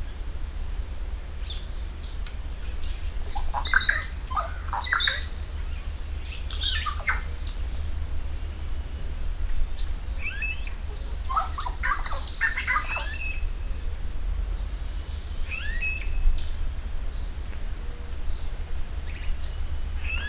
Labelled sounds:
Yellow-rumped Cacique (Cacicus cela)
- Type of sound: song